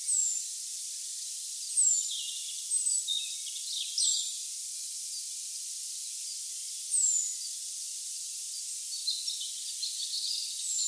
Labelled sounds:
European Robin (Erithacus rubecula)
- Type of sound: alarm call